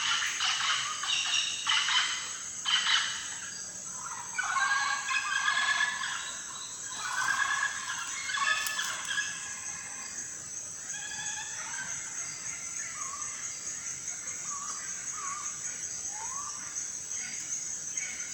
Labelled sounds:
Southern Mealy Amazon (Amazona farinosa)
- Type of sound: song